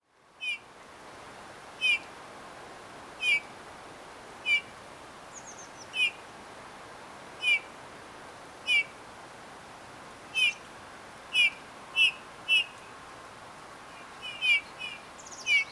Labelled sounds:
Eurasian Bullfinch (Pyrrhula pyrrhula)
- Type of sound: call
- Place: Linnuse, Saare maakond, Estonia
- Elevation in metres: 0
- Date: 2019-11-10 09:00